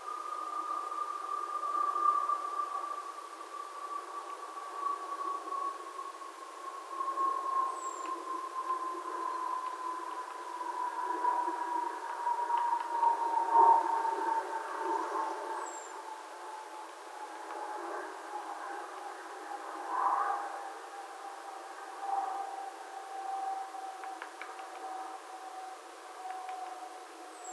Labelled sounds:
Great Spotted Woodpecker (Dendrocopos major)